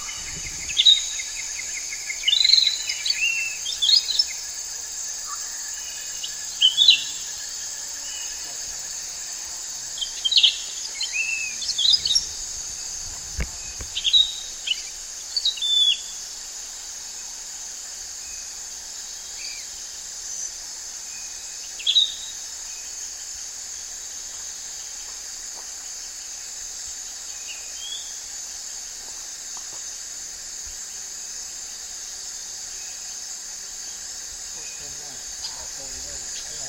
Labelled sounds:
Whitehead's Spiderhunter (Arachnothera juliae)